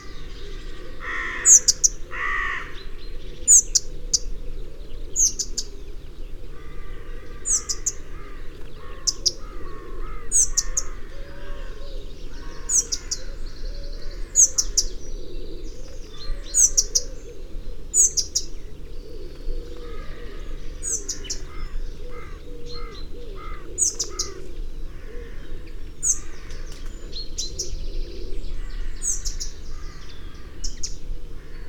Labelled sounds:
Spotted Flycatcher (Muscicapa striata)
- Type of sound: call